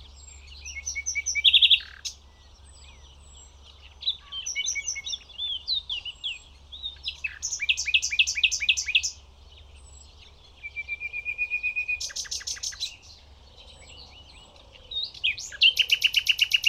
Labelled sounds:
Common Nightingale (Luscinia megarhynchos)
- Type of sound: song